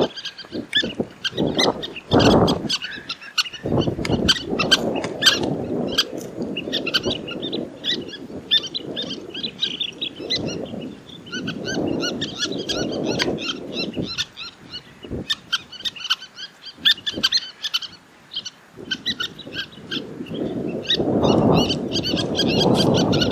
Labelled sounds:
Yellow-billed Tern (Sternula superciliaris)